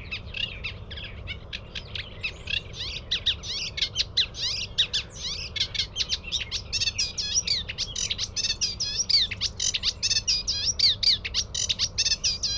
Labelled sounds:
Eurasian Reed Warbler (Acrocephalus scirpaceus)
- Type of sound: song